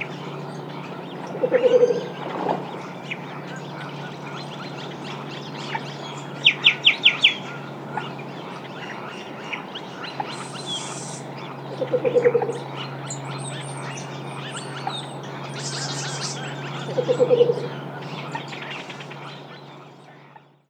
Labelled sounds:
Least Bittern (Ixobrychus exilis)
- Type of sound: song